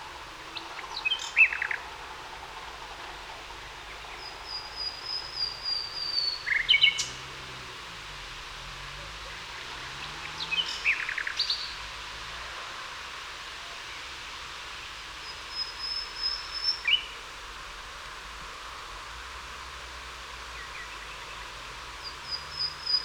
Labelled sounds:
Common Nightingale (Luscinia megarhynchos)
- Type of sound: song